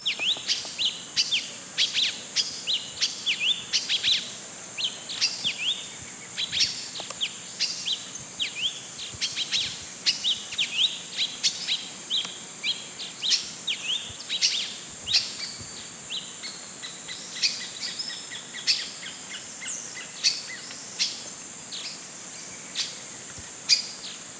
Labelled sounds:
Silver-beaked Tanager (Ramphocelus carbo)
- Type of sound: song
- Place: km 88 area, Bolivar, Venezuela
- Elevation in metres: 100
- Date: 2002-07-25 08:30
- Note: ID certainty 100%. (Archiv. tape 152 side B track 23 seq. A)